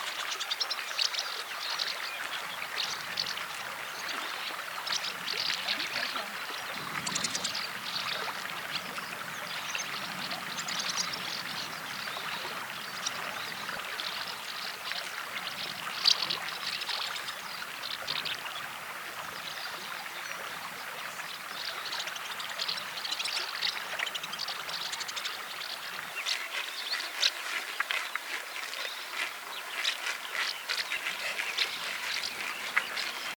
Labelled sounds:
Siberian House Martin (Delichon lagopodum)